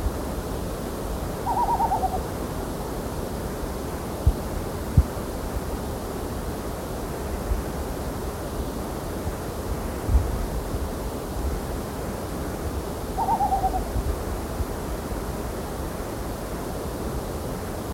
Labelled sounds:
White-throated Screech Owl (Megascops albogularis)
- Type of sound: duet